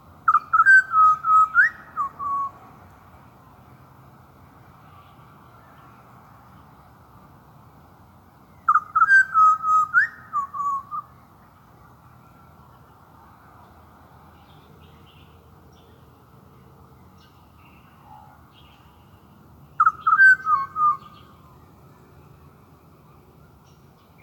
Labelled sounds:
Pied Butcherbird (Cracticus nigrogularis)